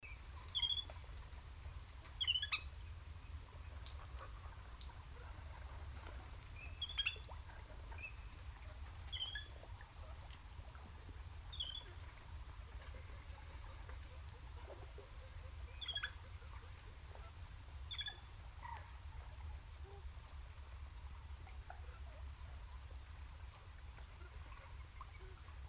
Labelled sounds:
Little Grebe (Tachybaptus ruficollis)
- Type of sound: call
- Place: Paraje Natural Brazo del Este del Guadalquivir, Spain
- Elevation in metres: 0
- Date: 2017-12-21
- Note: grabado a la orilla de una charca flanqueada por una densa pared de juncos